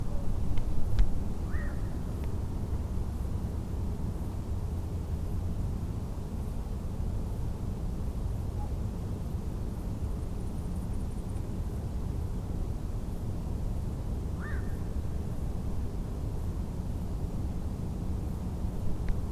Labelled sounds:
Black-crowned Night Heron (Nycticorax nycticorax)
- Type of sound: nocturnal flight call
- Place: Fléron, Liège, Wallonie, Belgium
- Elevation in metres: 200
- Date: 2022-09-16 00:57